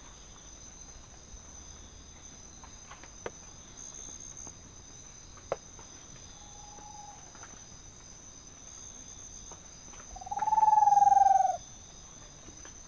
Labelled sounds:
Choco Screech Owl (Megascops centralis)